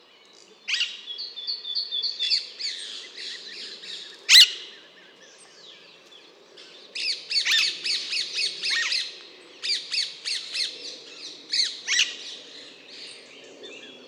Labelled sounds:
Alexandrine Parakeet (Psittacula eupatria)
- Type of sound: call
- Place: Antony, Hauts-de-Seine, Île-de-France, France
- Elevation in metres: 60
- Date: 2021-03-14 07:30